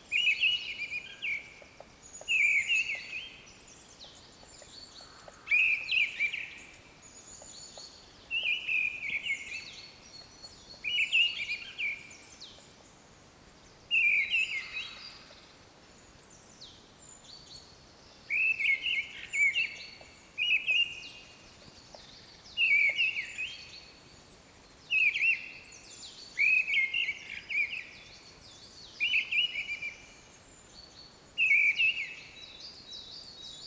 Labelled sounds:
Mistle Thrush (Turdus viscivorus)
- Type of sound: song